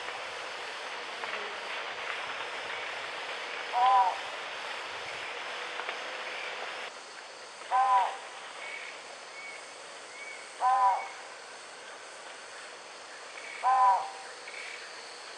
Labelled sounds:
Broad-billed Motmot (Electron platyrhynchum)